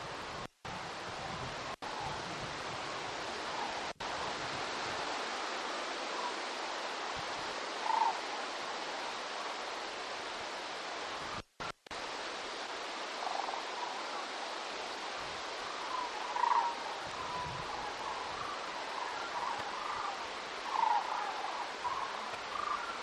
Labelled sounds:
Sandhill Crane (Antigone canadensis)
- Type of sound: call